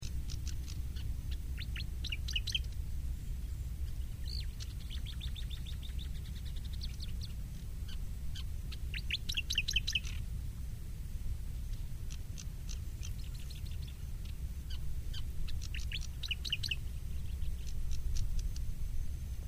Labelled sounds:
Striated Grassbird (Megalurus palustris)
- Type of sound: song
- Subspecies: toklao
- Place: Boeng Prek Lapouv, Near Takeo, Cambodia
- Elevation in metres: 5
- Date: 2011-02-12 06:40